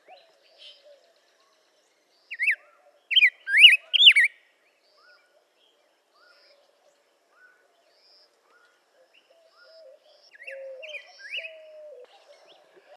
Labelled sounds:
Yellow Grosbeak (Pheucticus chrysopeplus)
- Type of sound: song